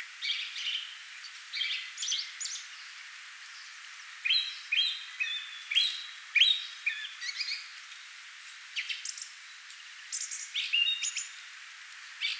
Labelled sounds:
Song Thrush (Turdus philomelos)
- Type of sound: song